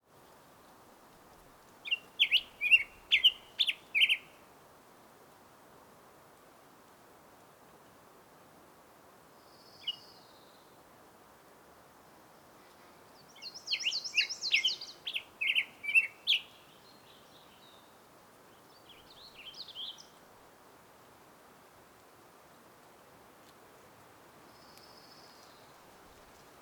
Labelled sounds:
Black-headed Grosbeak (Pheucticus melanocephalus)
- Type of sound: song
- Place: Cle Elum, Kittitas County, Washington, United States
- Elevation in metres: 1280
- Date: 2021-06-12 12:30